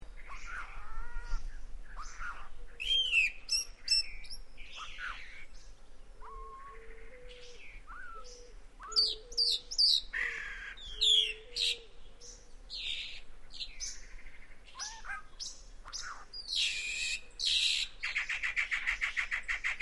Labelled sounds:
Long-tailed Mockingbird (Mimus longicaudatus)
- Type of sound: song
- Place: Chaparri Lodge, Lambayeque, Peru
- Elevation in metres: 440
- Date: 2011-05-10 08:00
- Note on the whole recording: extended cut of a song bout, featuring all manner of chits, chirps, chortles, rattles, wheedles and whines. a countersinging bird can occasionally be heard